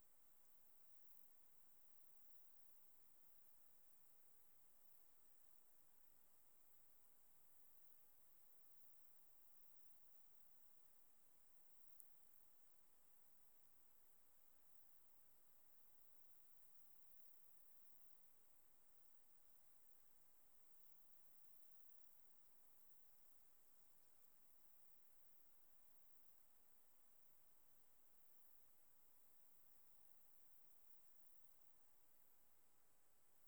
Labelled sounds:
Iberian Bush-cricket (Platycleis iberica)
- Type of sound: calling song
- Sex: male
- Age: adult
- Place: (Castilla y León: Avila) Campamento Valde(h)ascas 16 july 2019 loc 1, Spain
- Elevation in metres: 1480
- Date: 2019-07-16 11:38